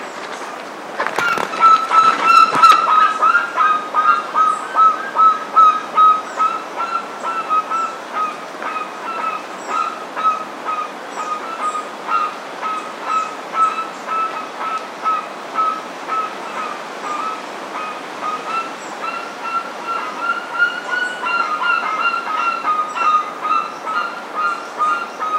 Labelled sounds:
Crested Guan (Penelope purpurascens)
- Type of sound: call
- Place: Cocle, Panama
- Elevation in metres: 800
- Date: 2012-08-26 08:30